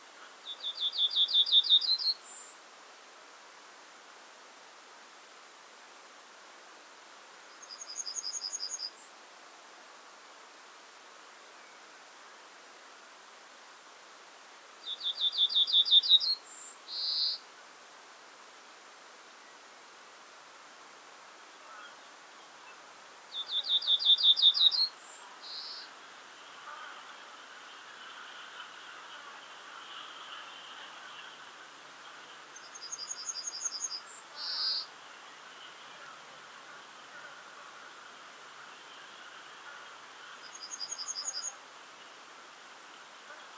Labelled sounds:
Yellowhammer (Emberiza citrinella)
- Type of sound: song